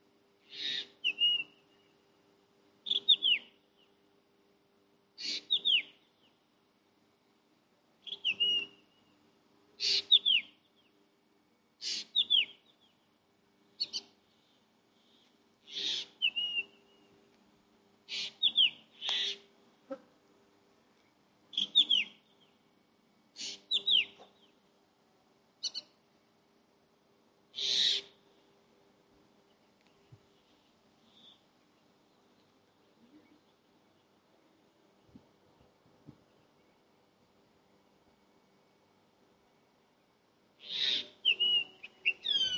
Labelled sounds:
Black Drongo (Dicrurus macrocercus)